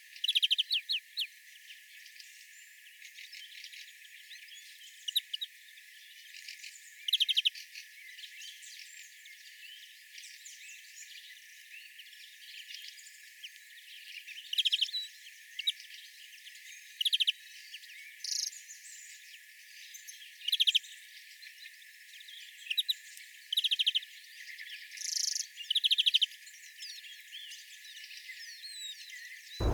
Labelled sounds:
European Greenfinch (Chloris chloris)
- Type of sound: call